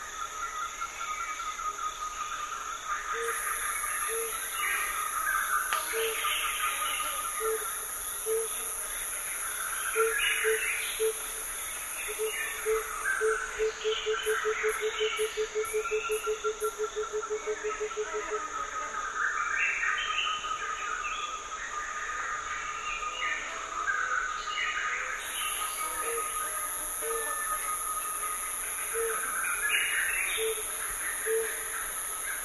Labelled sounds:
Tambourine Dove (Turtur tympanistria)
- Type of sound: song